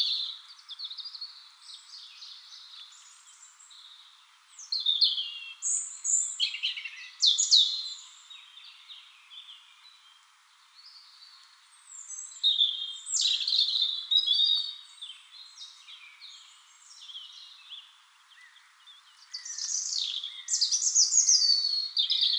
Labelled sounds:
European Robin (Erithacus rubecula)
- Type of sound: song